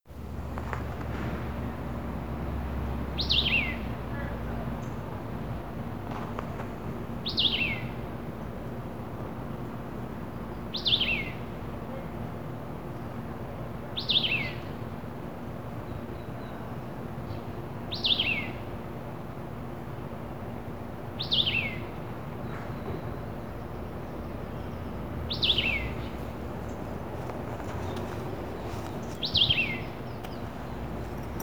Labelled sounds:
Cuban Vireo (Vireo gundlachii)
- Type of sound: song
- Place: Varadero, Varadero, Matanzas, Cuba
- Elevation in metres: 10
- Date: 2017-01-29 08:30
- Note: Respuesta obtenida luego de reproducir una vocalización previa grabada